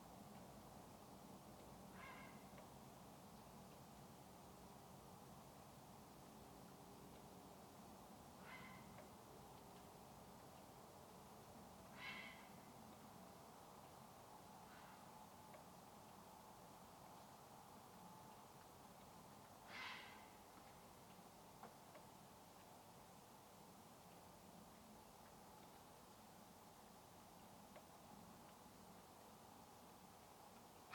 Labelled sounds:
Grey Heron (Ardea cinerea)
- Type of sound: nocturnal flight call
- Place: Gaaden (near Gaaden bei Mödling), Mödling, Niederösterreich, Austria
- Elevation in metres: 320
- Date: 2023-10-09 01:30